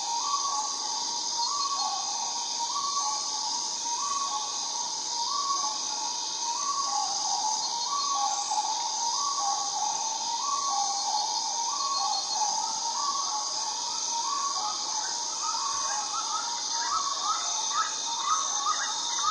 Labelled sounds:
Starred Wood Quail (Odontophorus stellatus)
- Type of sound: song